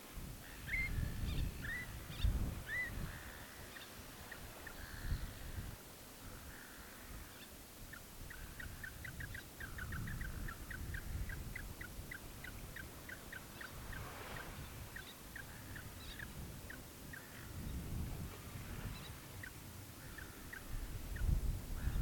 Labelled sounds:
Singing Honeyeater (Gavicalis virescens)
- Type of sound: song, waves on the beach, wind
- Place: Rottnest Island, City of Cockburn, Western Australia, Australia
- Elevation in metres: 0
- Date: 2024-01-21 17:45